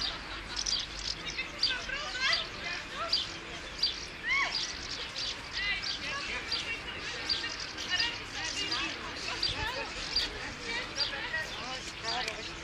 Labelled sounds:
Common House Martin (Delichon urbicum)